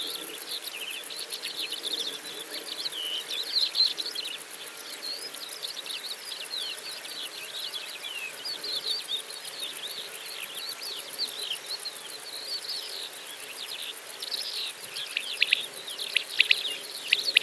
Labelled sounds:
Common Quail (Coturnix coturnix)
- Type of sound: song